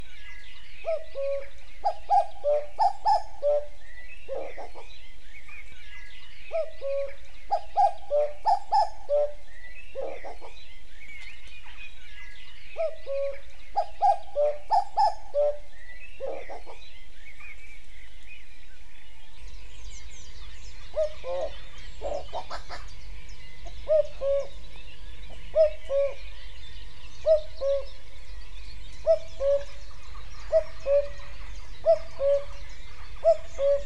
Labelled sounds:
Common Cuckoo (Cuculus canorus)
- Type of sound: song
- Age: adult
- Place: Arrondissement d'Avranches (near Saint-Jean-le-Thomas), Manche, Normandy, France
- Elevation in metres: 0
- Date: 2023-06-10 05:30